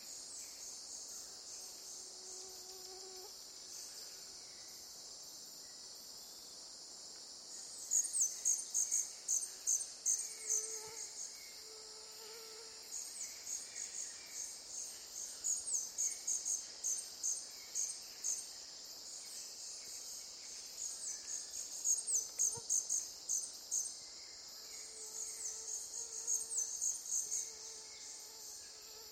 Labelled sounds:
Rufous-tailed Hummingbird (Amazilia tzacatl)
- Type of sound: song